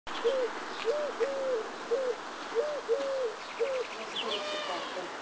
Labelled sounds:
Eurasian Collared Dove (Streptopelia decaocto)
- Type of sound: call
- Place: Viersel, Antwerp, Flanders, Belgium
- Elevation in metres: 10
- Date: 2010-05-15 08:00